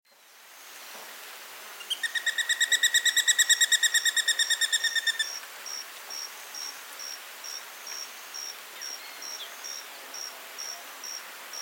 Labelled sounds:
Spot-breasted Woodpecker (Colaptes punctigula)
- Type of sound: song
- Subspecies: punctipectus
- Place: Awala-Yalimapo, digue, French Guiana
- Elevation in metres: 2